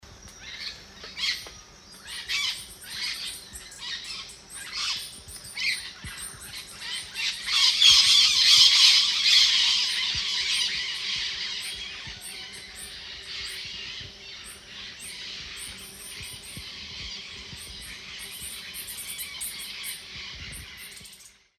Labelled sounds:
Bronze-winged Parrot (Pionus chalcopterus)
- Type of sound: call
- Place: Pichincha: Reserva Sacha Guatusa, Ecuador
- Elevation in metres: 940
- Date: 2021-04-25 08:14